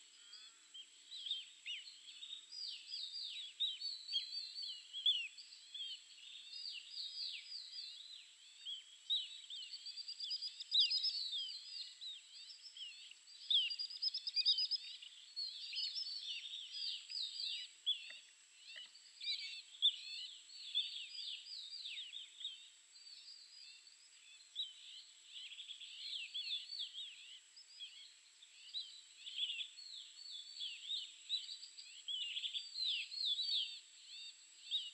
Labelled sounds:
Vinous-throated Parrotbill (Sinosuthora webbiana)
- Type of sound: call